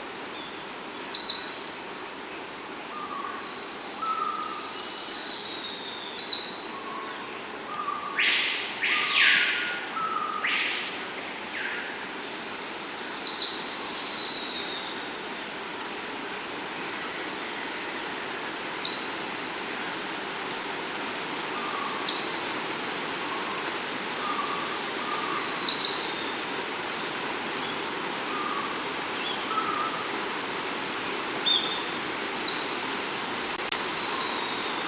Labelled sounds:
Red-billed Pied Tanager (Lamprospiza melanoleuca)
- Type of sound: call